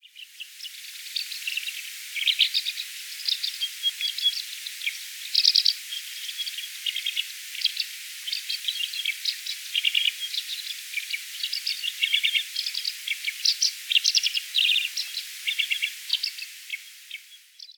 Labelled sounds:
Melodious Lark (Mirafra cheniana)
- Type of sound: flight call
- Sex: male
- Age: adult
- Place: City of Matlosana, Southern DC, North West, South Africa
- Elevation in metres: 1400
- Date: 2020-03-03 16:30
- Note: Male displaying above extensive grassland